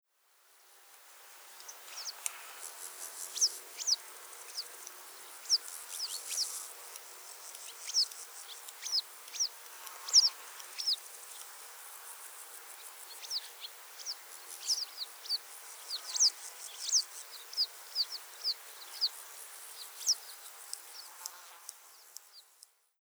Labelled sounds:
Western Yellow Wagtail (Motacilla flava)
- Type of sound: flight call
- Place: Naturpark Stromberg-Heuchelberg, Baden-Württemberg, Germany
- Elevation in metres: 220
- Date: 2014-08-22
- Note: Calls in low (short distance) flight in windy weather. Resting vagrants. Farmland, late morning